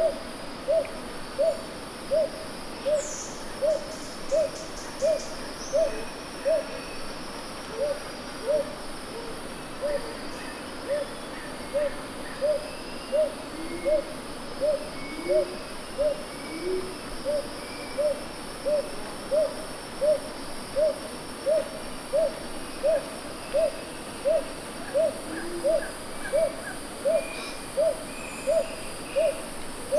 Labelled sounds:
Bronze Ground Dove (Pampusana beccarii)
- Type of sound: song